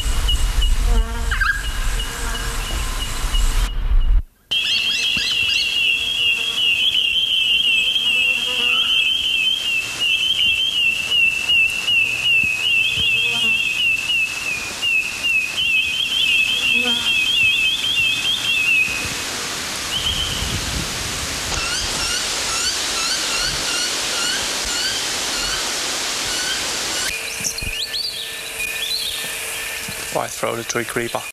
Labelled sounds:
Noisy Friarbird (Philemon corniculatus)
- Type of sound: song